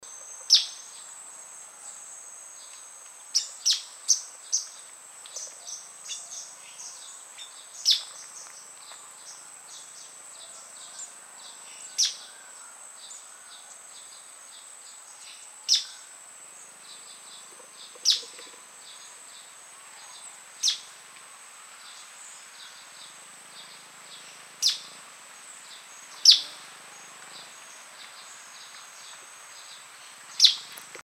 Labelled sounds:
Black-headed Bulbul (Brachypodius melanocephalos)
- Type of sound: call
- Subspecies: hyperemnus
- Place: North Siberut, Kepulauan Mentawai, West Sumatra, Indonesia
- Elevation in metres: 50
- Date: 2019-08-23 10:35